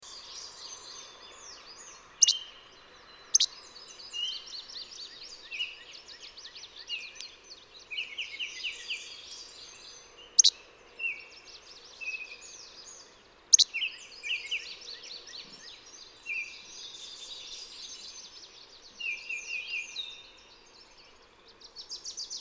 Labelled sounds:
Least Flycatcher (Empidonax minimus)
- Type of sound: song
- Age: adult
- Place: Elsen's Hill, DuPage County, Illinois, United States
- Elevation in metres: 240
- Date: 2020-05-20 05:54